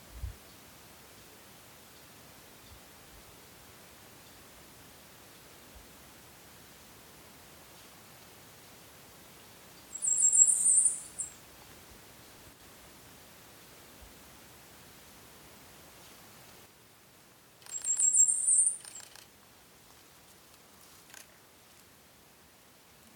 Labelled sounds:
Slaty Finch (Haplospiza rustica)
- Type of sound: song